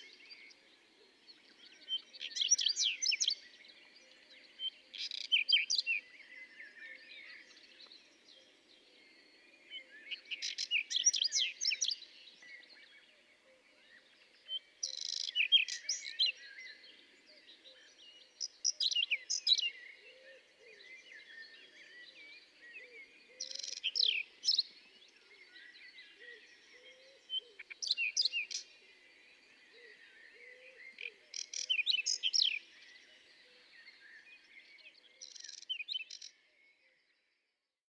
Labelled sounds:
Northern Wheatear (Oenanthe oenanthe)
- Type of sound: song